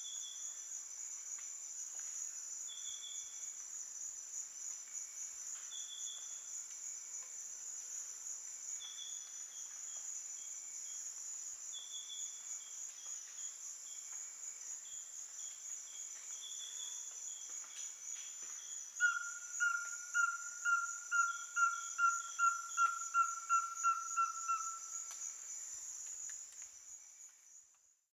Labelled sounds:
Rusty-belted Tapaculo (Liosceles thoracicus)
- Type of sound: song